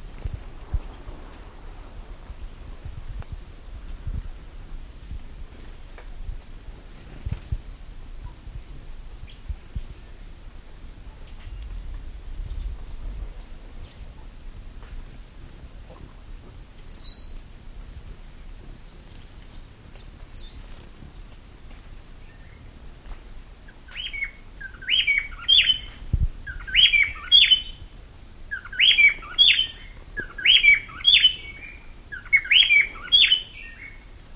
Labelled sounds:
Andean Solitaire (Myadestes ralloides)
- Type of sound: song